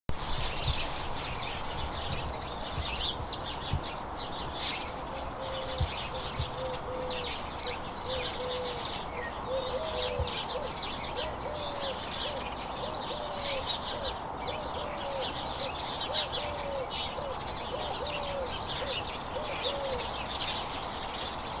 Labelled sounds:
House Sparrow (Passer domesticus)
- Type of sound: call
- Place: paseo de san juan de aznalfarache, sevilla, andalucía, Spain
- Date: 2015-02-13